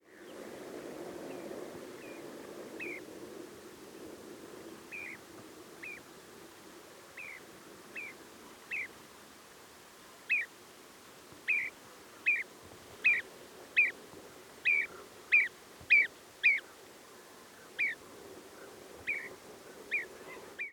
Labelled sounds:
Eurasian Dotterel (Charadrius morinellus)
- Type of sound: flight call
- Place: Uyalyshalkar, Korgalzhyn District, Akmola Province, Kazakhstan
- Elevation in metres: 320
- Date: 2018-09-03 13:00